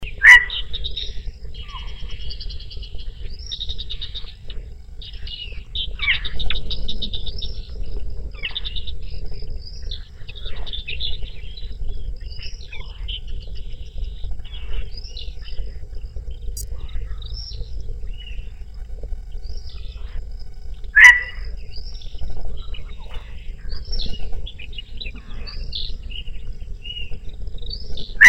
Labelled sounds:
Black-hooded Oriole (Oriolus xanthornus)
- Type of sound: call
- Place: Cotarli, Sanguem, South Goa, Goa, India
- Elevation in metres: 20
- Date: 2014-11-09 08:30